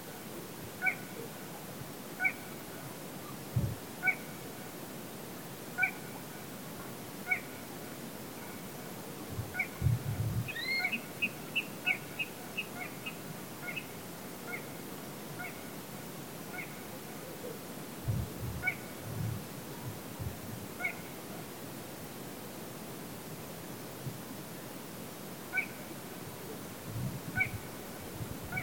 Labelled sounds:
Little Crake (Zapornia parva)
- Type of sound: song